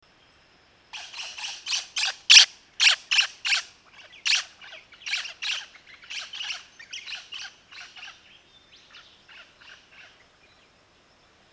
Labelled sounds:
Crimson Rosella (Platycercus elegans)
- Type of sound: call
- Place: Barren Grounds Nature Reserve, New South Wales, Australia
- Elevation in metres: 600
- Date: 2016-01-11 09:00
- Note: calls from a small flock of birds flying over in an area of short forest